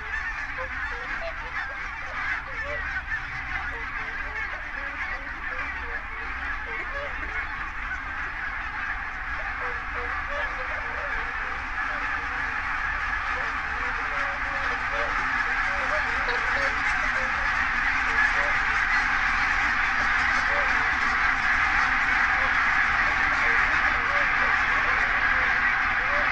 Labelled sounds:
Barnacle Goose (Branta leucopsis)